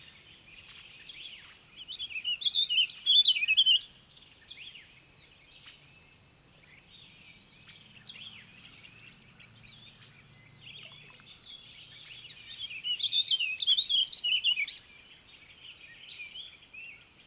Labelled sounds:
Warbling Vireo (Vireo gilvus)
- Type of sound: song